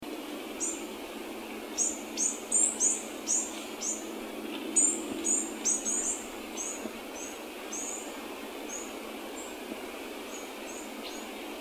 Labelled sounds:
Flame-crested Tanager (Loriotus cristatus)
- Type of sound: call
- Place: Guarau, Peruibe, Sao Paulo, Brazil
- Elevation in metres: 10
- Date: 2012-07-12 11:00